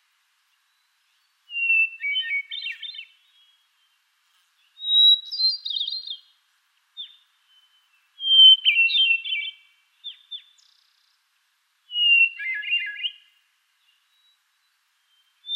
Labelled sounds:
Hermit Thrush (Catharus guttatus)